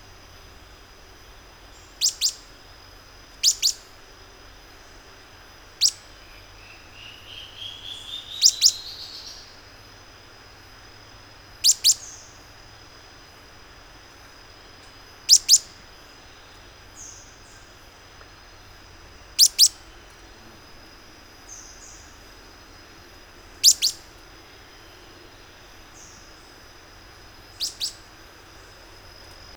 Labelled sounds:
Spot-backed Antbird (Hylophylax naevius)
- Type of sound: call